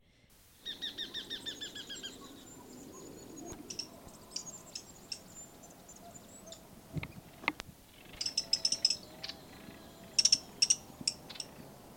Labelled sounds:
Silvery-throated Spinetail (Synallaxis subpudica)
- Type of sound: song
- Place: Cundinamarca, Tabio, Finca Agua Caliente, 1Km al oeste de Tabio, Colombia
- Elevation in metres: 2600
- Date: 1993-12-30